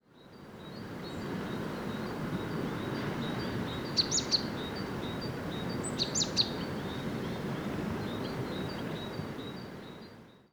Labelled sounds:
Marsh Tit (Poecile palustris)
- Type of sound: call
- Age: adult
- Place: Landsort, Nynäshamn Municipality, Stockholms län, Sweden
- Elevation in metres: 10
- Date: 2023-03-19 11:00
- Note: Calling from cover